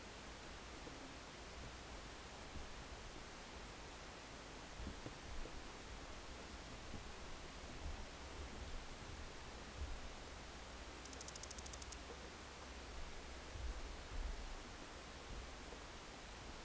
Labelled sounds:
Andros Bright Bush-cricket (Poecilimon klausgerhardi)
- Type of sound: calling song